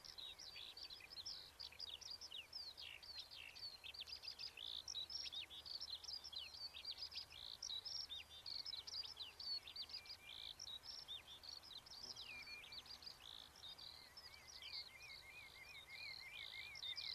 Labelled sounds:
Common Redshank (Tringa totanus)